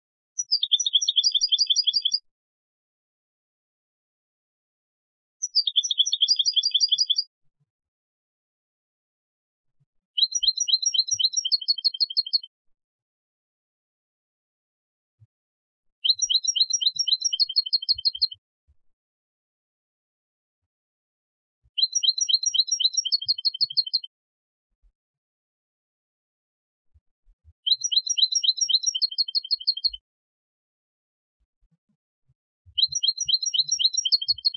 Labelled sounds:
European Goldfinch (Carduelis carduelis)
- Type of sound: song